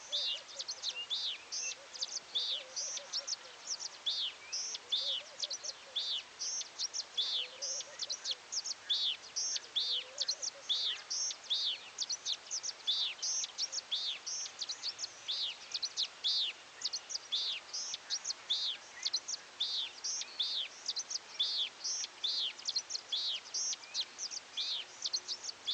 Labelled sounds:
Fawn-colored Lark (Calendulauda africanoides)
- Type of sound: song